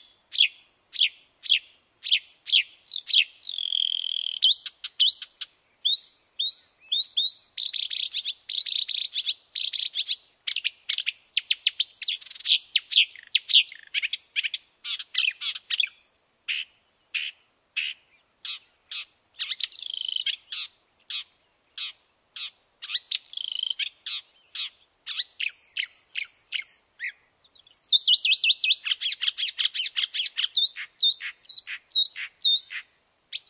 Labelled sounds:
Marsh Warbler (Acrocephalus palustris)